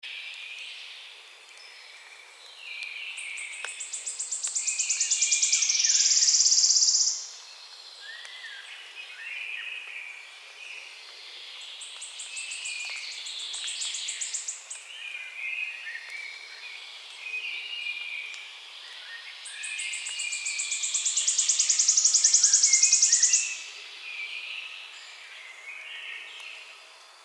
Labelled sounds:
Wood Warbler (Phylloscopus sibilatrix)
- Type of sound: song
- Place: Naturpark Stromberg-Heuchelberg, Baden-Württemberg, Germany
- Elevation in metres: 380
- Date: 2014-05-02
- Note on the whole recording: Part 2 of devided recording (part 1 XC177354). Morning. At some point high pitched `"zee"-calls (aerial predator alarm?) of another bird, followed by changes in Wood Warbler's singing behaviour